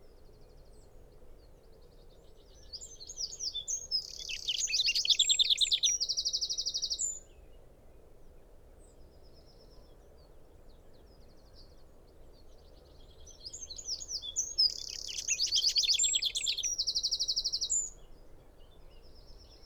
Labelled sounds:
Lesser Whitethroat (Curruca curruca)